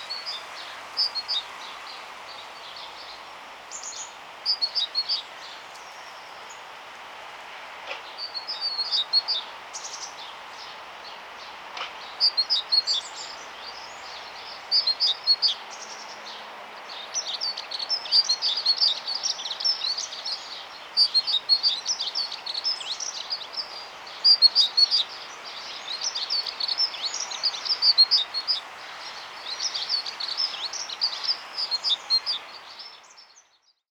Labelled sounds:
Great Tit (Parus major)